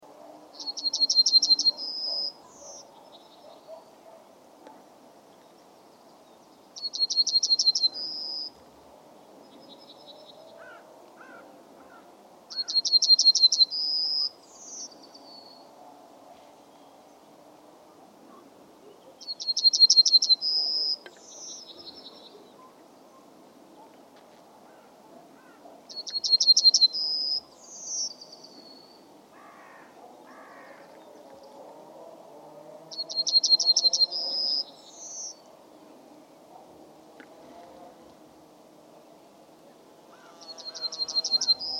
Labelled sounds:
Yellowhammer (Emberiza citrinella)
- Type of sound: duet, song
- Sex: male
- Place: Coto Vello, As Rabadeiras, Forcarei, Galicia, Spain
- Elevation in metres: 700
- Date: 2022-03-18 18:30
- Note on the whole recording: Two males singing on the brooms (Cytisus multiflorus)